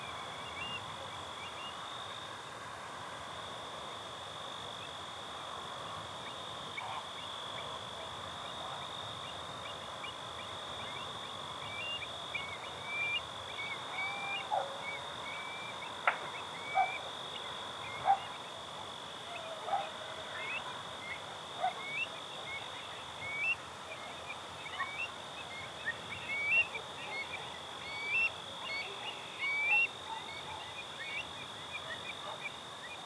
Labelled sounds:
Eurasian Stone-curlew (Burhinus oedicnemus)
- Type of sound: call
- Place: Cabanas de Tavira (near Cabanas), Tavira, Faro, Portugal
- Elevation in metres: 0
- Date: 2019-05-28 21:33